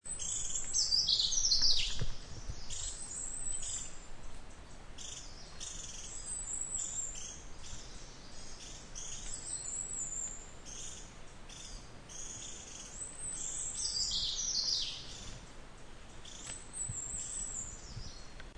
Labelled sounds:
Slaty-bellied Tesia (Tesia olivea)
- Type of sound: call
- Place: Doi Inthanon, Thailand
- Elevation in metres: 2500
- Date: 2018-11-28 14:30